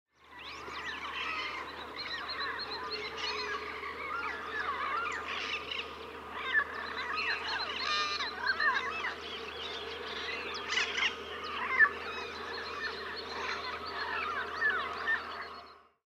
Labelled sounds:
Turquoise-fronted Amazon (Amazona aestiva)